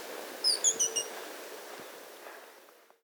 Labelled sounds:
Amazilia Hummingbird (Amazilis amazilia)
- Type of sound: flight call
- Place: Vilcabamba, Loja, Ecuador
- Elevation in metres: 1600
- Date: 2022-02-11 16:00